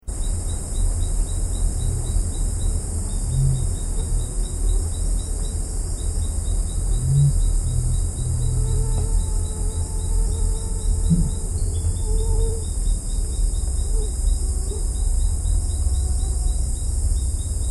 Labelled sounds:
Razor-billed Curassow (Mitu tuberosum)
- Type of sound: song
- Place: Sajta, Cochabamba, Bolivia
- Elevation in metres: 250
- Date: 1994-12-03 8:00